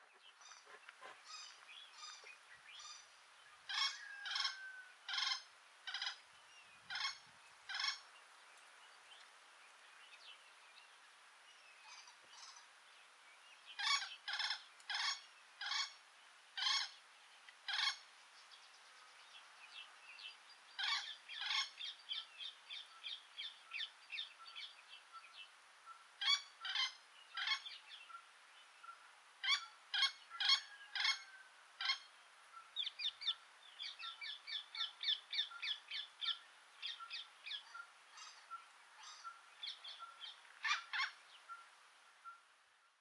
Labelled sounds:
Black-headed Lapwing (Vanellus tectus)
- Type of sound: call
- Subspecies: tectus
- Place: Toubab Dialaw, Thiès, Senegal
- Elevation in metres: 15
- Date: 2016-04-14 07:30
- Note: Two birds (pair?) calling while in a field